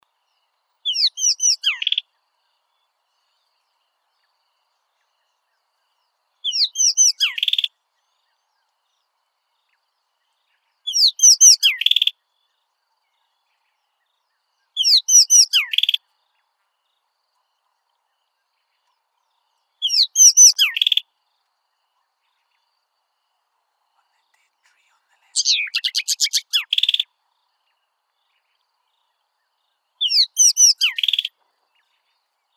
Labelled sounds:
Rattling Cisticola (Cisticola chiniana)
- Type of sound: song
- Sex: male
- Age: adult
- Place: Bela-Bela Local Municipality (near Kgomo-Kgomo), Bosveld, Limpopo, South Africa
- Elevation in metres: 1000
- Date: 2020-12-12 07:00